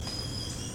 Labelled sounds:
Copper-rumped Hummingbird (Saucerottia tobaci)
- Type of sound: song
- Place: Los Salias, Miranda, Venezuela
- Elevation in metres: 1700
- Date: 2011-07-20 07:00